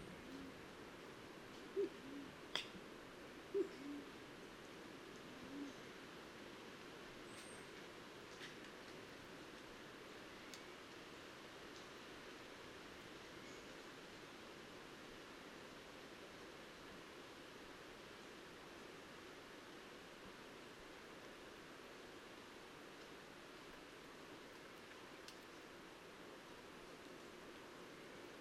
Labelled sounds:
Band-tailed Pigeon (Patagioenas fasciata)
- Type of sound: song